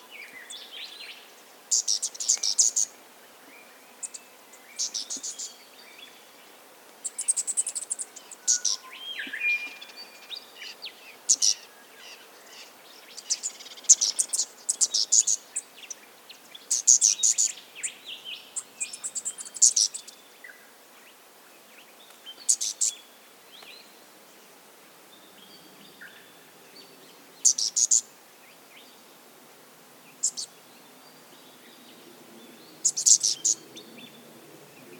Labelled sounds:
Yellow Thornbill (Acanthiza nana)
- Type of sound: call
- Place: Monarto Woodlands (near Monarto), The Rural City of Murray Bridge, South Australia, Australia
- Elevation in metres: 170
- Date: 2022-09-22 10:55
- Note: High Pass filter 250hrz to 12db. Normalize -3db. Noise reduction 300 Hz Target birds foraging mid stratum in tall cyprus Gear: Zoom F3 recorder with a Sennheiser ME+K6 mic